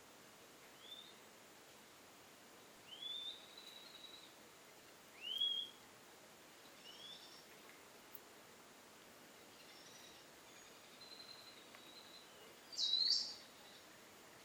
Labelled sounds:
Fuscous Flycatcher (Cnemotriccus fuscatus)
- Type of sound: call
- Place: Taquaral de Goiás, Taquaral de Goiás, Goiás, Brazil
- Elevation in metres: 750
- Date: 2022-07-24 9:46